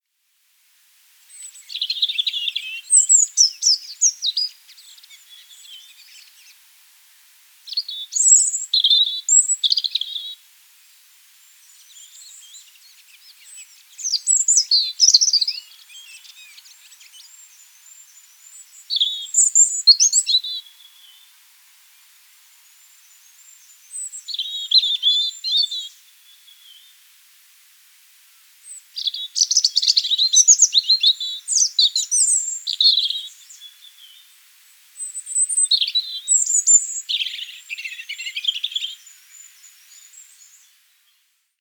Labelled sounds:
European Robin (Erithacus rubecula)
- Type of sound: song
- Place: Levanger, Nord-Trøndelag, Norway
- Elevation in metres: 60
- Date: 2015-04-16 20:00